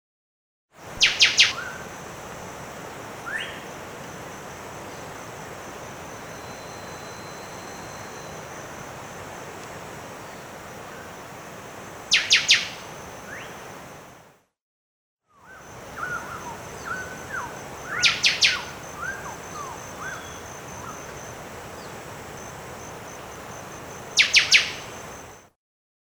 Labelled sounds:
Sooty Thicket Fantail (Rhipidura threnothorax)
- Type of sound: call
- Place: Tabubil, Western Province, Papua New Guinea
- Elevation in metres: 550
- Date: 1993-10-10 06:40